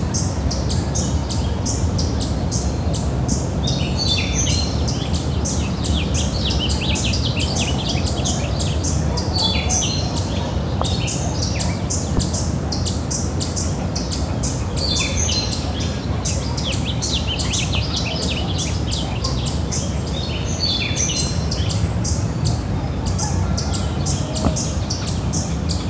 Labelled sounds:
Mexican Violetear (Colibri thalassinus)
- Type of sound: song
- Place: Parque Estatal Cerro Punhuato, Mexico
- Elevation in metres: 2200
- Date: 2012-08-17 11:30
- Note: Oak forest/Eucalyptus plantation